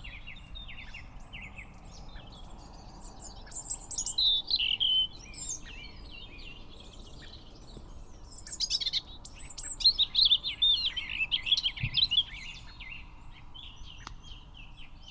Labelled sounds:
European Robin (Erithacus rubecula)
- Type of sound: song